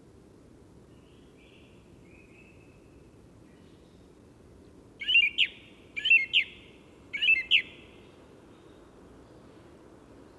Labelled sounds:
Song Thrush (Turdus philomelos)
- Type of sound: song